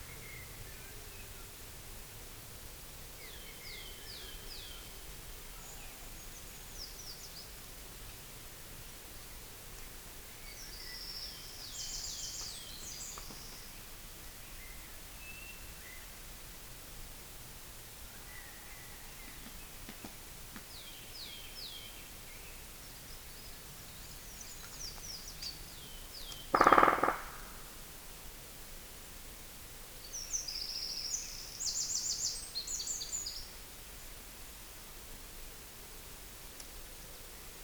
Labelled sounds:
Great Spotted Woodpecker (Dendrocopos major)
- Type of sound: drumming